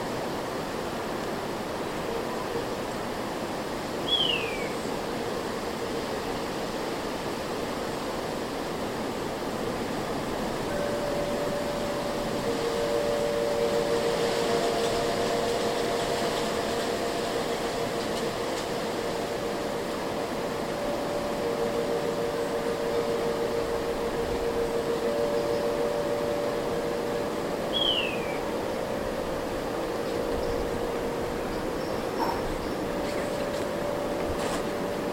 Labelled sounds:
Shining Bronze Cuckoo (Chrysococcyx lucidus)
- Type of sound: call